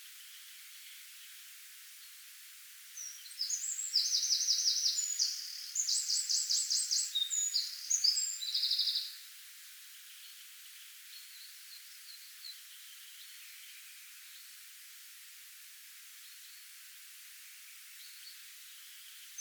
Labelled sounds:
Eurasian Wren (Troglodytes troglodytes)
- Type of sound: song